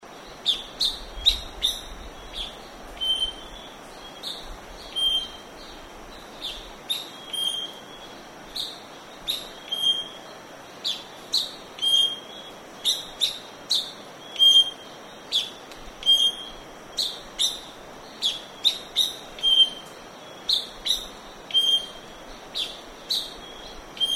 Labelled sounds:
Black Bulbul (Hypsipetes leucocephalus)
- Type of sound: song
- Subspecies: nigerrimus
- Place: Walami Hiking Trail, Yushan National Park, Taiwan
- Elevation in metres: 500
- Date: 2012-05-30 04:50
- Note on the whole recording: singing before dawn